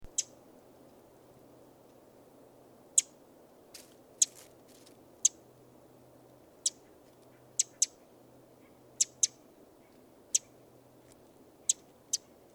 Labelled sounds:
Pacific Wren (Troglodytes pacificus)
- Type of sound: call
- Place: Banning Creek, United States
- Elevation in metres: 1800
- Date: 2014-01-10 09:00